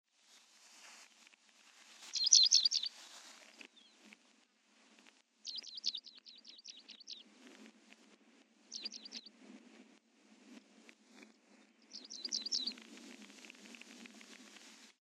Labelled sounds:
African Pipit (Anthus cinnamomeus)
- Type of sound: song
- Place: Tanzania Oldoinyo Sambu, Arusha, Tanzania
- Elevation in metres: 1400
- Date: 2011-11-10 12:02